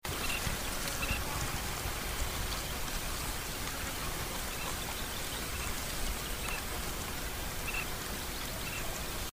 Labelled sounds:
Oriental Pratincole (Glareola maldivarum)
- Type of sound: flight call
- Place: Boeng Prek Lapouv, Near Takeo, Cambodia
- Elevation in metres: 5
- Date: 2011-02-13 07:00